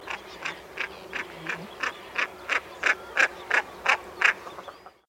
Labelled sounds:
Red-breasted Merganser (Mergus serrator)
- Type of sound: call
- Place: Rihtniemi, Pyhäranta, Southwestern Finland, Finland
- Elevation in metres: 0
- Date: 2009-06-20 07:00